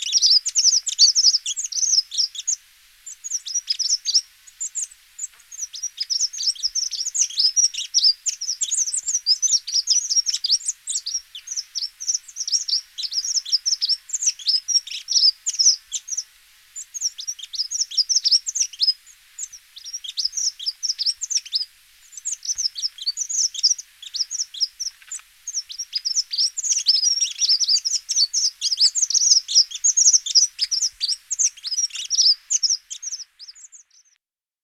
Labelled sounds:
Moustached Flowerpiercer (Diglossa mystacalis)
- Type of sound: song